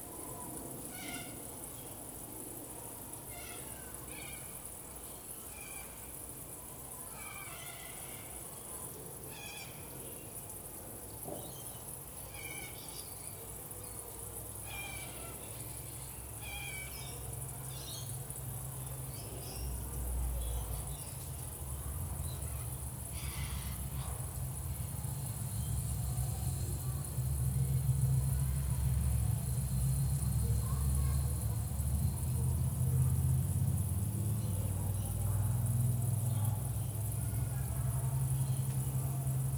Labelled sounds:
Little Corella (Cacatua sanguinea)
- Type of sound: call